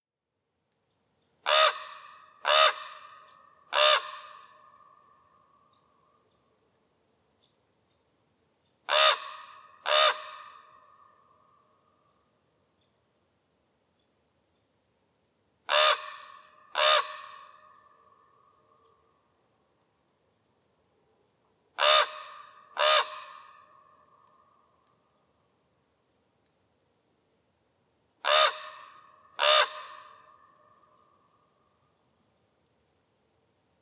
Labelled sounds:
Northern Raven (Corvus corax)
- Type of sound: call
- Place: Bullmark, Umeå Municipality, Västerbotten County, Sweden
- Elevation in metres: 70
- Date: 2022-10-20 07:00